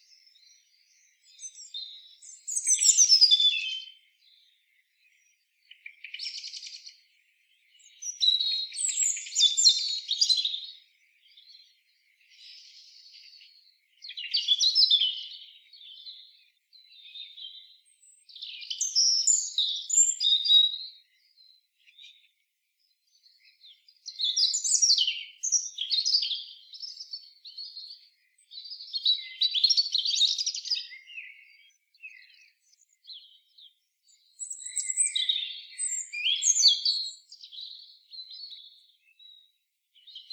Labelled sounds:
European Robin (Erithacus rubecula)
- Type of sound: song